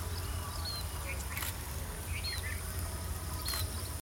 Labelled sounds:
Scaly-breasted Munia (Lonchura punctulata)
- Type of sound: call
- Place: Kanchipuram, Tamil Nadu, India
- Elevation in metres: 40
- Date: 2018-08-11 07:00
- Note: A very short recording of three 'peep's by one of a pair of birds